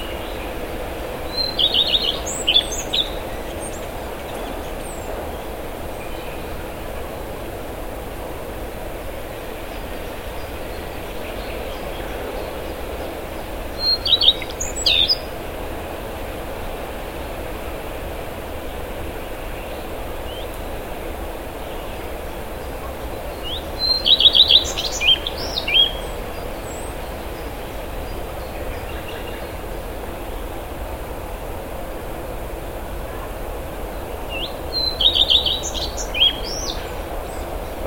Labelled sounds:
Common Redstart (Phoenicurus phoenicurus)
- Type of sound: song